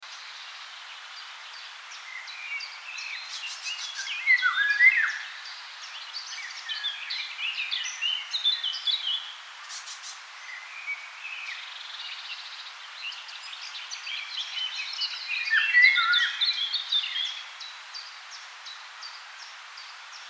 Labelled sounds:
Eurasian Golden Oriole (Oriolus oriolus)
- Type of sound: alarm call, song
- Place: Ahlhorn, Niedersachsen, Ahlhorner Fischteiche, Germany
- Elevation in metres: 30
- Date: 2015-05-14 17:31
- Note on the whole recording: top of an oak, at a small moist wood, at group of fish ponds, one of many males vocalising in the wider location